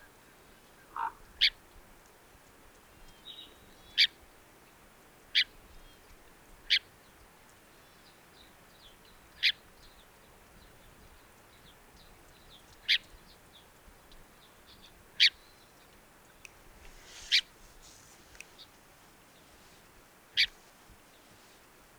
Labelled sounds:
Black Rosy Finch (Leucosticte atrata)
- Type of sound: call